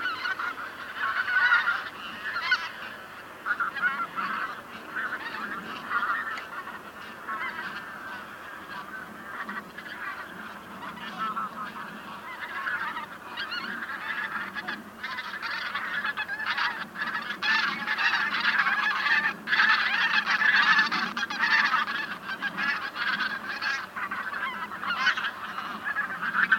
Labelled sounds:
Tundra Bean Goose (Anser serrirostris)
- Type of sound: call